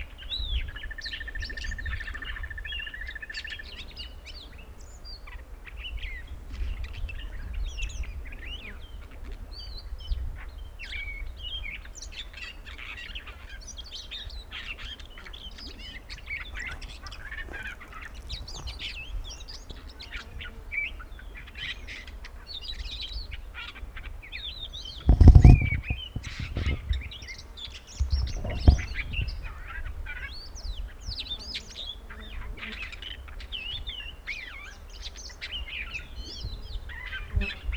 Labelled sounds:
Mocking Cliff Chat (Thamnolaea cinnamomeiventris)
- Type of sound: call